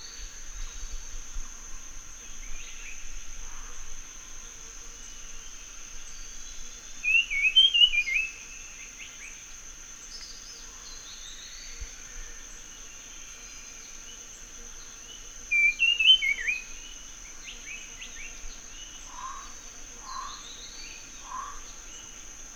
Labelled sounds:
Rufous-throated Fulvetta (Schoeniparus rufogularis)
- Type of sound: song